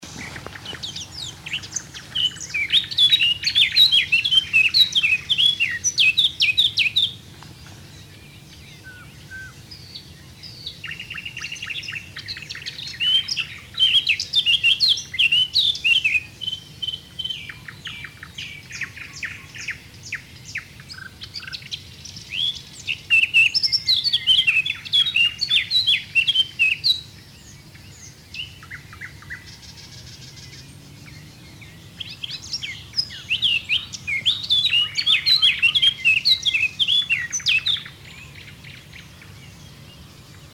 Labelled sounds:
Eurasian Blackcap (Sylvia atricapilla)
- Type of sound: song
- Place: Porsemosen, Denmark
- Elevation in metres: 10
- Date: 2010-06-05 07:30